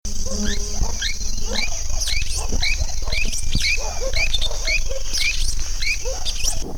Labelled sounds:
Stripe-necked Tody-Tyrant (Hemitriccus striaticollis)
- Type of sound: song
- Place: Yacumama, Rioja, San Martin, Peru
- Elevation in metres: 1000
- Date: 2005-02-16 6:15